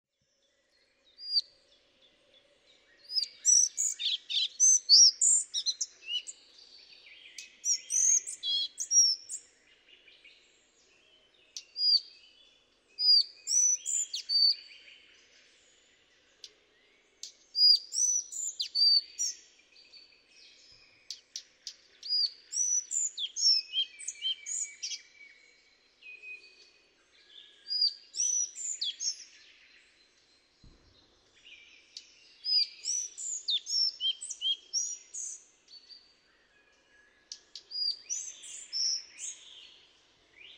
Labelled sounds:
Collared Flycatcher (Ficedula albicollis)
- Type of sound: song
- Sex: male
- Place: Gmina Białowieża (near Białowieża), hajnowski, podlaskie, Poland
- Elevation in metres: 160
- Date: 2018-05-10 06:00